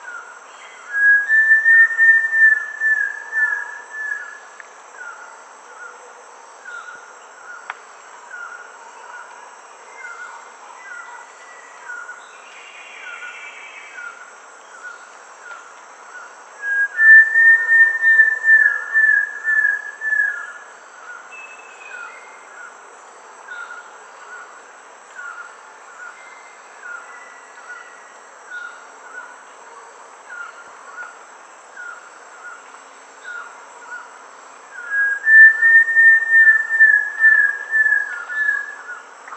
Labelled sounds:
Streak-chested Antpitta (Hylopezus perspicillatus)
- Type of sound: song
- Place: Pipeline Road, Panama
- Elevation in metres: 70
- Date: 2013-04-05 08:00